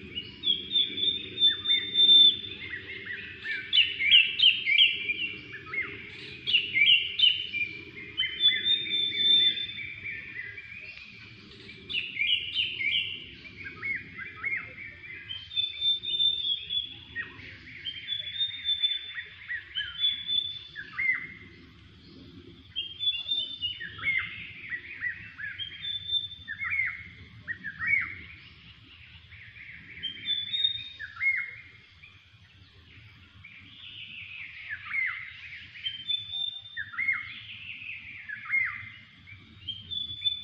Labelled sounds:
Rüppell's Robin-Chat (Cossypha semirufa)